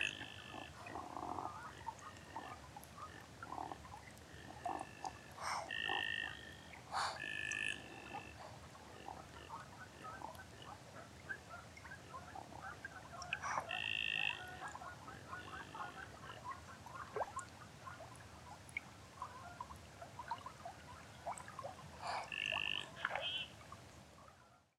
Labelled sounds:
Common Goldeneye (Bucephala clangula)
- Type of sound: song